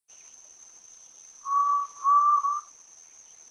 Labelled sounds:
Red-legged Tinamou (Crypturellus erythropus)
- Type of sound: call
- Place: Romulo Gallegos, Apure, Venezuela
- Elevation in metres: 90
- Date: 2008-03-03 05:30